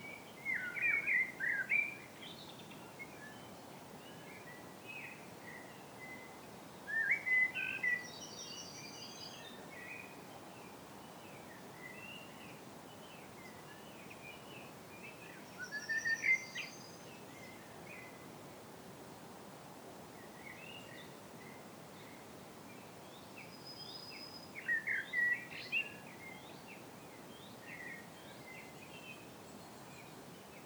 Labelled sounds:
Common Blackbird (Turdus merula)
- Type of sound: song